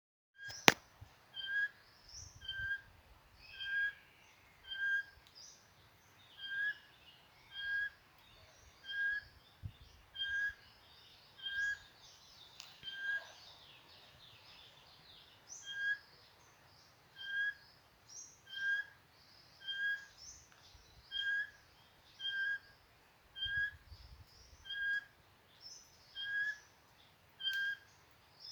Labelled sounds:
Red-capped Robin-Chat (Cossypha natalensis)
- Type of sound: song
- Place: Rubondo island NP, Tanzania
- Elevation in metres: 1300
- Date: 2019-06-01 18:20